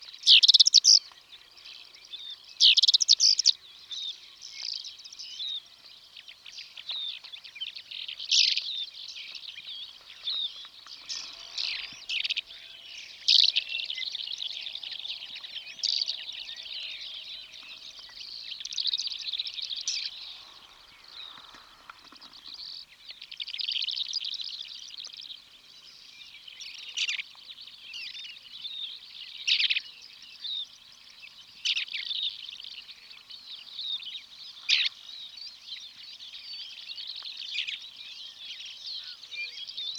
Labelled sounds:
Mediterranean Short-toed Lark (Alaudala rufescens)
- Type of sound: call
- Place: Campo de Belchite (near Codo), Zaragoza, Aragon, Spain
- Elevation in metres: 260
- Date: 2022-05-18 06:00